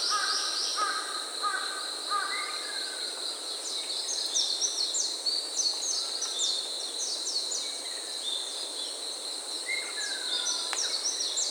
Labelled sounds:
Okinawa Robin (Larvivora namiyei)
- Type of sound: song